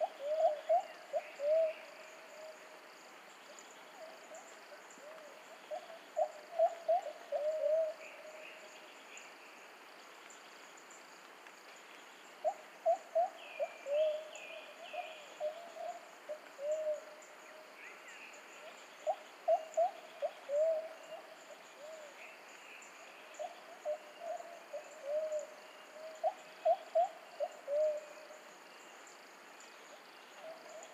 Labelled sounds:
Plumbeous Pigeon (Patagioenas plumbea)
- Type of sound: song